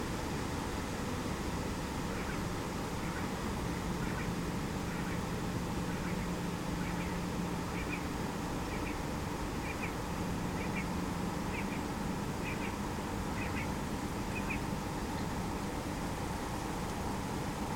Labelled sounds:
Common Quail (Coturnix coturnix)
- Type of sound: nocturnal flight call
- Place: Moeskroen, Henegouwen, Waals Gewest, Belgium
- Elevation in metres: 40
- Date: 2020-05-28 04:00